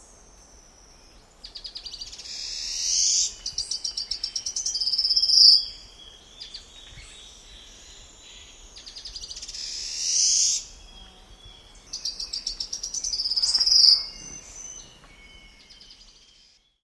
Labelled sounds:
Roraiman Warbler (Myiothlypis roraimae)
- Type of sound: song
- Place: La Escalera, Bolívar, Venezuela
- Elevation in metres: 1400
- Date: 2015-02-01 00:00
- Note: RORAIMAN WARBLER